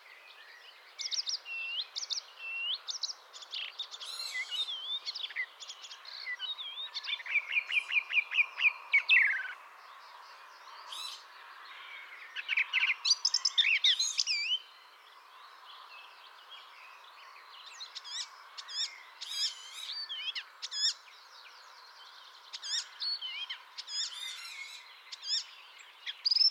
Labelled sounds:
Song Thrush (Turdus philomelos)